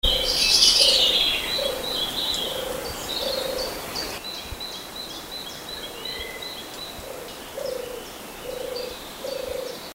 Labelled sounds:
European Turtle Dove (Streptopelia turtur)
- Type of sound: song
- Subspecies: turtur
- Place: Domaine du Rey, Lignairolles, France
- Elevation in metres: 300
- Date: 2011-05-11